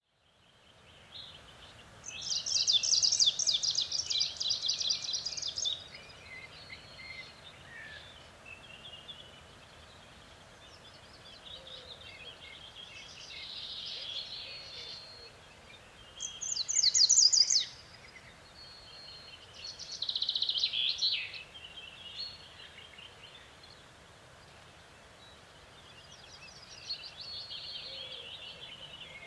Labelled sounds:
Greenish Warbler (Phylloscopus trochiloides)
- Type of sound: song
- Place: Umeå stad, Västerbottens län, Sweden
- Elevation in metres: 10
- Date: 2020-06-11 08:30